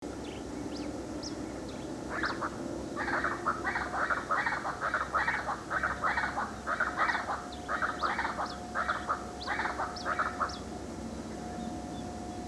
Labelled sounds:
Scaled Chachalaca (Ortalis squamata)
- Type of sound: song
- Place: 09001 Coqueiro - São Lourenço do Sul, Rio Grande do Sul, Brazil
- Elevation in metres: 100
- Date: 2005-01-28 06:34